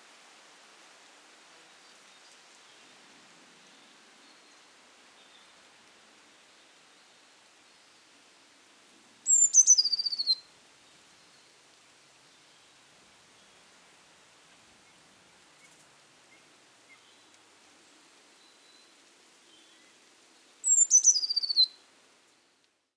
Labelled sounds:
Eurasian Blue Tit (Cyanistes caeruleus)
- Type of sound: song